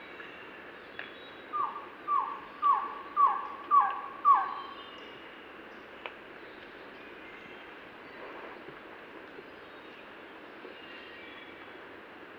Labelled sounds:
Mountain Trogon (Trogon mexicanus)
- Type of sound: song
- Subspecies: mexicanus
- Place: San Pablo Etla, San Pablo Etla, Oaxaca, Mexico
- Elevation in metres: 2300
- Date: 2023-07-01 06:38